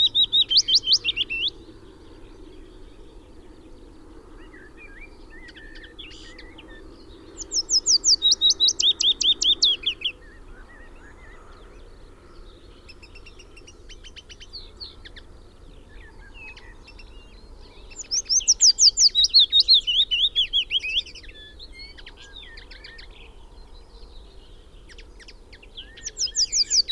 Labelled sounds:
Willow Warbler (Phylloscopus trochilus)
- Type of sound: song